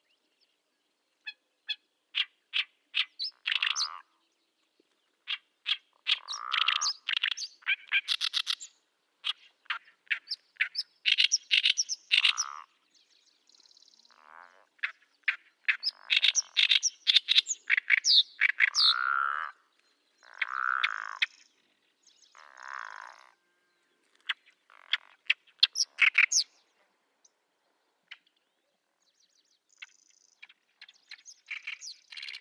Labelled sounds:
Oriental Reed Warbler (Acrocephalus orientalis)
- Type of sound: call, song
- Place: Bayan Nuur, Mongolia
- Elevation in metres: 950
- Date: 2008-06-18 05:30
- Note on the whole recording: Phragmites and juncus at lake edge. Normalised, 12dB HP 500Hz